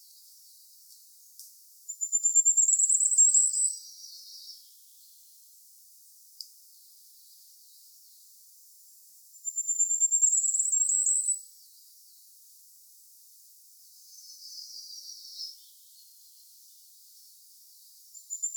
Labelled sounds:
Common Firecrest (Regulus ignicapilla)
- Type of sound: song